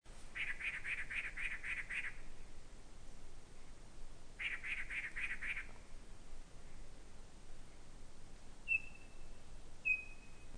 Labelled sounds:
Giant Nuthatch (Sitta magna)
- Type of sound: call, song
- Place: Doi Lang, Fang District, Chiang Mai, Thailand
- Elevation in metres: 1600
- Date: 2019-01-01 07:00